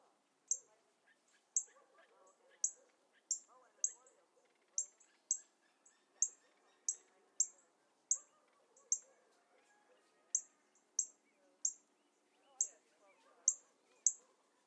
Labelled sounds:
Northern Cardinal (Cardinalis cardinalis)
- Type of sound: call
- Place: El Pedregal Nature Lodge, Álamos, Sonora, Mexico
- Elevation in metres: 420
- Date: 2013-12-15 06:20
- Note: Calling in response to imitation of Ferruginous Pygmy-Owl